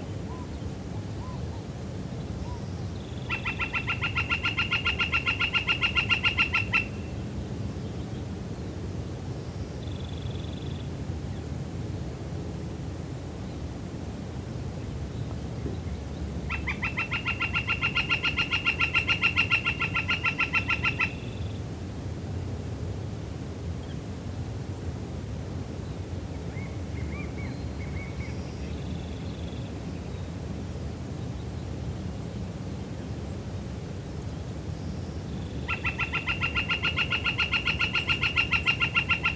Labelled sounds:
Northern Flicker (Colaptes auratus)
- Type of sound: call